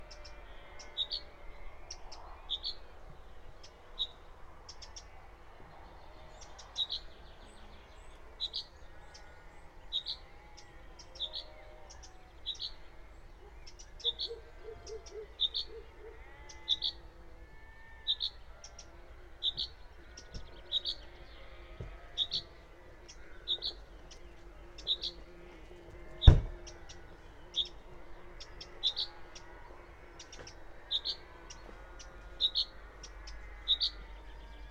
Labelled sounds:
Common Chaffinch (Fringilla coelebs)
- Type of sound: song
- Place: Slanemore, Westmeath, County Westmeath, Ireland
- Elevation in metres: 100
- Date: 2022-05-29 13:30